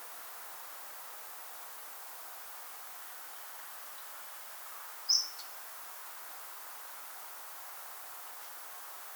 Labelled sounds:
Black Redstart (Phoenicurus ochruros)
- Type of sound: flight call, nocturnal flight call
- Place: Ida Gerhard, Netherlands
- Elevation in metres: 10
- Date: 2022-11-22 03:44
- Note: I'm thinking of Black Redstart (phoenicurus ochruros). Any thoughts?